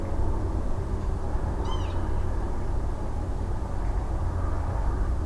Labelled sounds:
Northern Lapwing (Vanellus vanellus)
- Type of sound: nocturnal flight call
- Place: Radenac, Morbihan, Bretagne, France
- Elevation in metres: 100
- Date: 2020-11-26 01:00